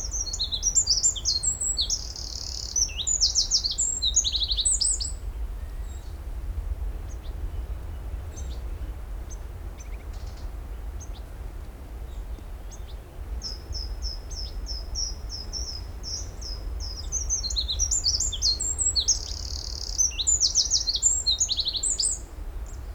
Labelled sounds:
Eurasian Wren (Troglodytes troglodytes)
- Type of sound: song